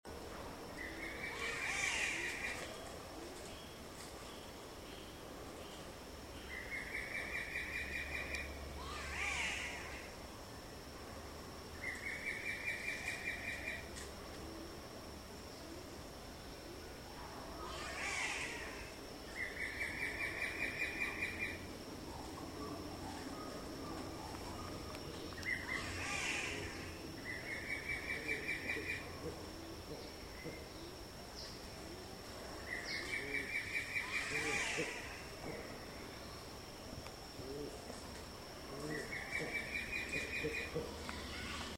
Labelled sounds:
Buff-breasted Paradise Kingfisher (Tanysiptera sylvia)
- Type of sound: call
- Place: Cassowary House, Kuranda, Queensland, Australia
- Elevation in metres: 360
- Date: 2013-12-21 07:00